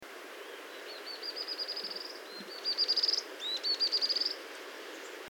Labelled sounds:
Itatiaia Spinetail (Asthenes moreirae)
- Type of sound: song?
- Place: Itatiaia National Park - Agulhas Negras road, Brazil
- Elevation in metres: 2000
- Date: 2010-09-02 15:54
- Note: Bird not seen, best I have!